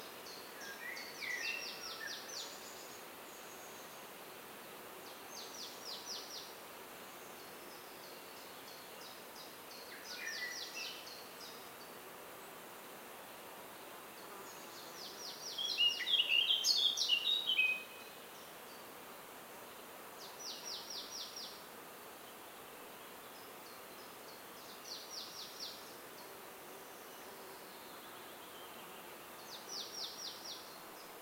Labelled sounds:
Marsh Tit (Poecile palustris)
- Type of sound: song
- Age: adult
- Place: Dubrava, Brescki rajon, Brest Region, Belarus
- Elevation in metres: 160
- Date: 2023-06-08 12:25